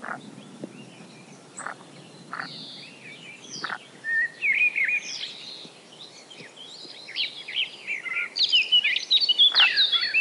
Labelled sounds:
Common Merganser (Mergus merganser)
- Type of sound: flight call